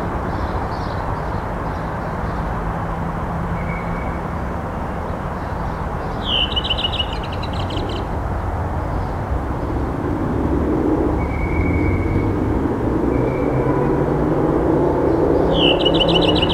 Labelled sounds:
Redwing (Turdus iliacus)
- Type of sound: song